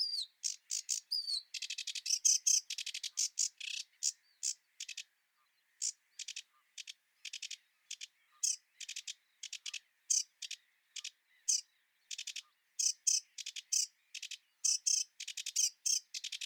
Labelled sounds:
Sedge Warbler (Acrocephalus schoenobaenus)
- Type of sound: song